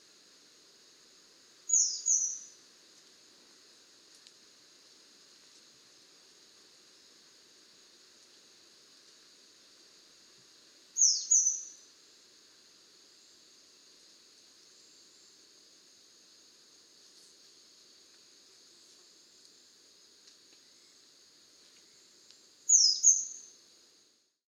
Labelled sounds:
White-throated Manakin (Corapipo gutturalis)